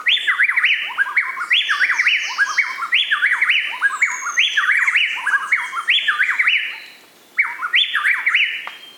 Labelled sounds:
Plain-tailed Wren (Pheugopedius euophrys)
- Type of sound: song
- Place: Cabanas San Isidro, Cosanga Valley, Ecuador
- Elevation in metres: 2000
- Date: 2019-11-05 00:00